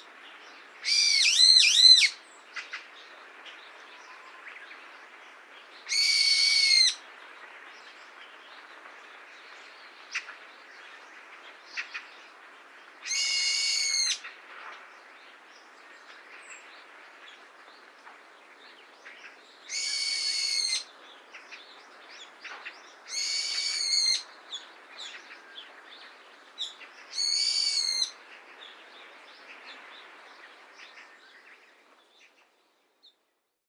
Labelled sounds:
Brown-eared Bulbul (Hypsipetes amaurotis)